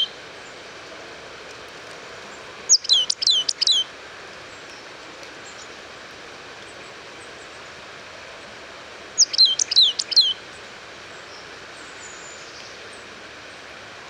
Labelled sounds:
Marsh Tit (Poecile palustris)
- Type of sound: song